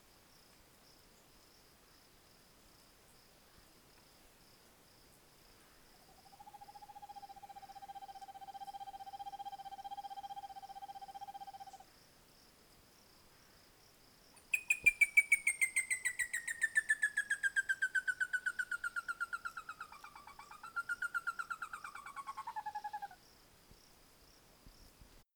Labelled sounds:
Slaty Bristlefront (Merulaxis ater)
- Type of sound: call
- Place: Paranapiacaba, Santo André, São Paulo State, Brazil
- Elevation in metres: 850
- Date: 2016-07-03 10:52